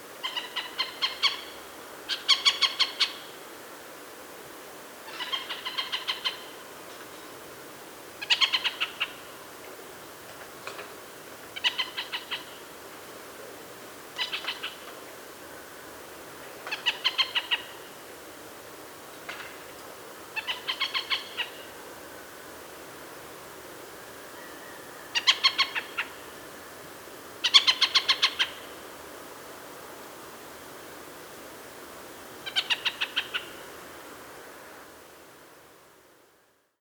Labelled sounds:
Little Owl (Athene noctua)
- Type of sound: call